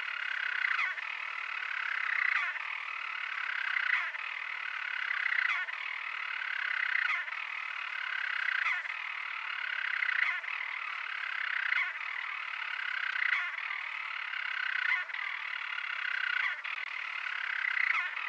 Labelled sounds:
European Storm Petrel (Hydrobates pelagicus)